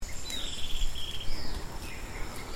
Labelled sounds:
Streak-headed Woodcreeper (Lepidocolaptes souleyetii)
- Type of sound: song
- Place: Santa Fé de Antioquia, Antioquia, Colombia
- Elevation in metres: 650
- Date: 2017-06-27 06:00
- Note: One male heard in forest edge near a small creek in a upslope terrrain. Forest in the place can be classified as evergreen seasonal forest. Probably from understory. Recording distance was 8 meters